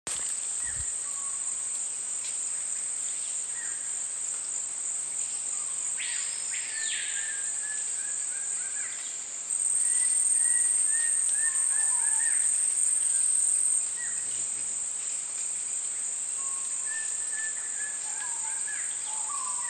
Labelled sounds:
Mouse-colored Antshrike (Thamnophilus murinus)
- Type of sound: call
- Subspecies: murinus
- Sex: male
- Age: adult
- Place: Pikienkondre, Tapanahoni, Sipaliwini, Suriname
- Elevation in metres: 90
- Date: 2021-08-30 08:24